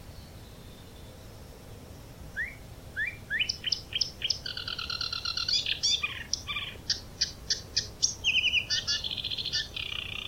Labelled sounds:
Marsh Warbler (Acrocephalus palustris)
- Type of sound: song